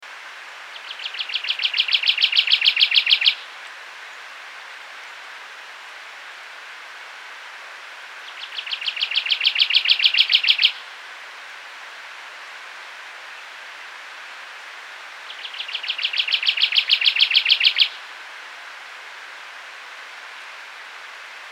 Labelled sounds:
Evergreen Forest Warbler (Bradypterus lopezi)
- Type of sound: song
- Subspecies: usambarae
- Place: Sikuni Camp area, Udzungwa Mts, Iringa Region, Tanzania
- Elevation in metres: 820
- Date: 2017-10-08 17:38